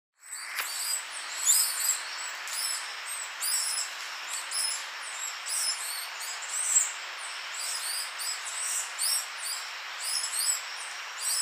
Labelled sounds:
Slaty-capped Flycatcher (Leptopogon superciliaris)
- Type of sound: call, subsong
- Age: adult, juvenile
- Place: El Eden del Combeima, Ibagué, Tolima, Colombia
- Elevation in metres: 1600
- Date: 2022-11-19 10:39